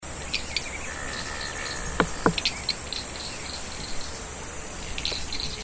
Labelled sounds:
Anhinga (Anhinga anhinga)
- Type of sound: call
- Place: Estacion Biologica Corrientes, San Cayetano (San Cosme), Corrientes, Argentina
- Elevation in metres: 60
- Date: 2011-12-14
- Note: Second individual